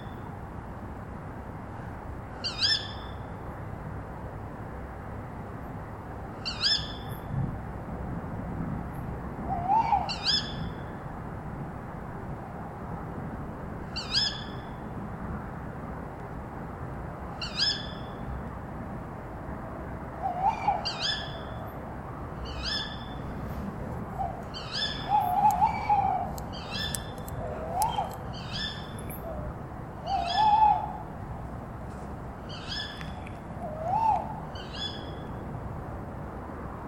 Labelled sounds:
Tawny Owl (Strix aluco)